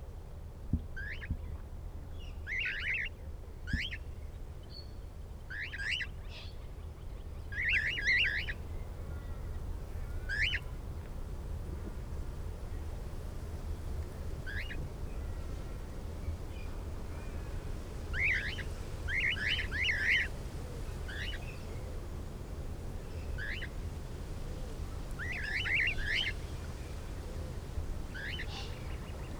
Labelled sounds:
Cockatiel (Nymphicus hollandicus)